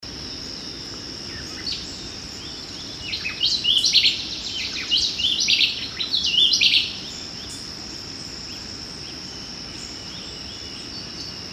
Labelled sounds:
Bay Wren (Cantorchilus nigricapillus)
- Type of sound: song
- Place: Pichincha: Reserva Natural Kapari, San Miguel de los Bancos, Ecuador
- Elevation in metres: 770
- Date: 2021-04-19 06:11